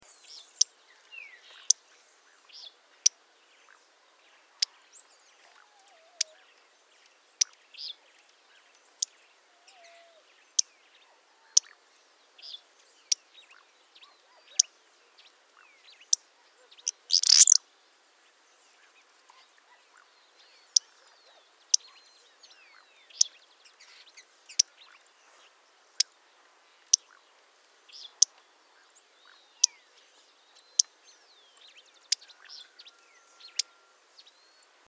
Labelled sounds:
Short-tailed Field Tyrant (Muscigralla brevicauda)
- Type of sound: song
- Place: Chao, Trujillo, Peru
- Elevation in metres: 300
- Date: 2010-01-12 05:50